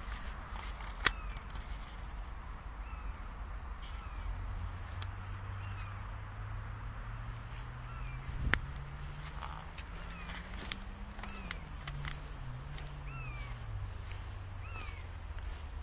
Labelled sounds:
Eurasian Jay (Garrulus glandarius)